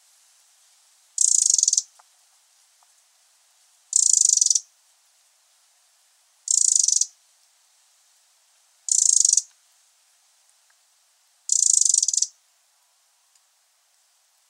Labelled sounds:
Eurasian Wren (Troglodytes troglodytes)